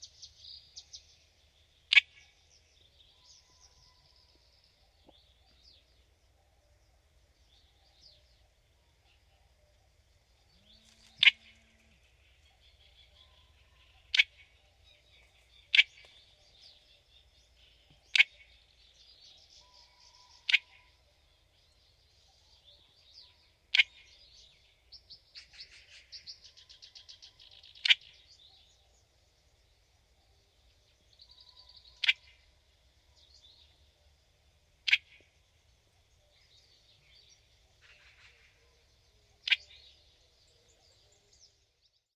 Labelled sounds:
Oriental Reed Warbler (Acrocephalus orientalis)
- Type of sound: call